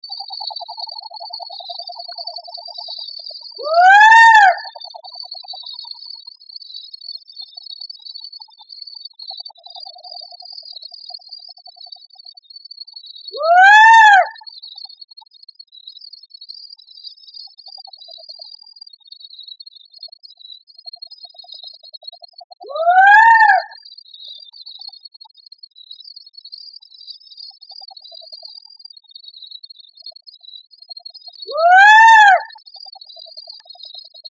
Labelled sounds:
Mottled Owl (Strix virgata)
- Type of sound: call
- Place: Poconé, Mato Grosso, Brazil
- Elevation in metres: 120
- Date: 2010-07-26 06:30